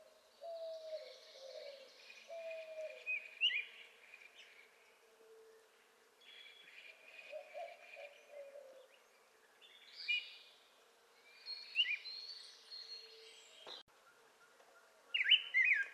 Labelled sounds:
Yellow Grosbeak (Pheucticus chrysopeplus)
- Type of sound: song